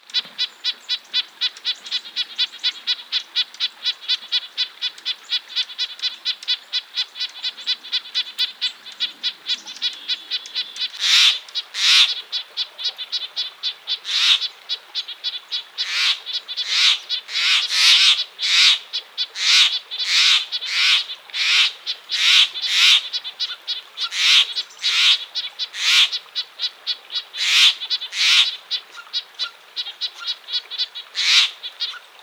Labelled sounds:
Steller's Jay (Cyanocitta stelleri)
- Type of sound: call
- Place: Colorado (near Boulder), Boulder County, Colorado, United States
- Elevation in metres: 1700
- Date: 2017-03-04 08:19
- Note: With constant chatter from a Red-breasted Nuthatch. The jay comes in loudly at 11.0 sec. in this cut